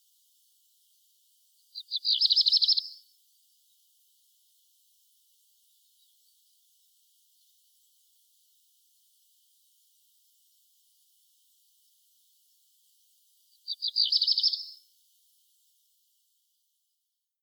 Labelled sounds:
Black Redstart (Phoenicurus ochruros)
- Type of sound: song